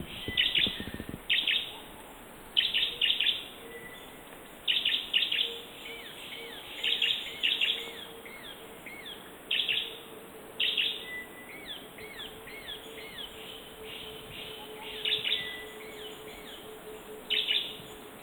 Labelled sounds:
Bar-throated Apalis (Apalis thoracica)
- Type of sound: call
- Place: Nyamigado camp (and day trips from here), Mafwemiro forest, Mpwapwa, Dodoma Region, Tanzania
- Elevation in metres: 2020
- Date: 2019-06-15 08:48